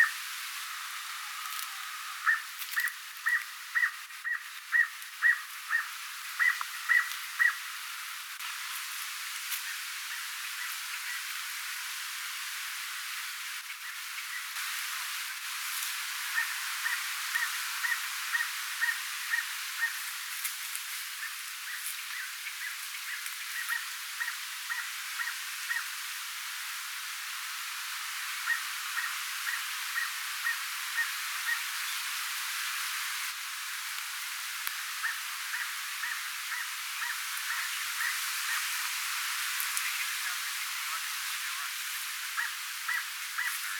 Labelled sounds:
Rio Branco Antbird (Cercomacra carbonaria)
- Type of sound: song